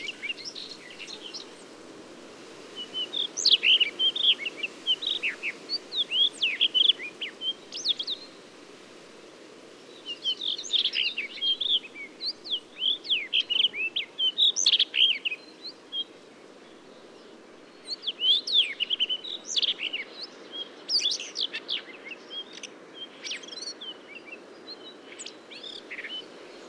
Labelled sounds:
Blue Rock Thrush (Monticola solitarius)
- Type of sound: song